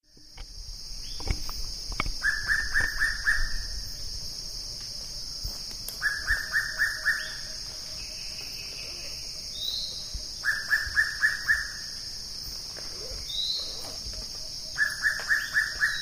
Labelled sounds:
Azure-breasted Pitta (Pitta steerii)
- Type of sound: call
- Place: Bilar, Bohol, Central Visayas, Philippines
- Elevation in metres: 300
- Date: 2014-07-18 07:00
- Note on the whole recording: Bird calling loudly from downslope below road. On playback, flew up to exposed perch and called back. Later flew across road to forage on steep bank above road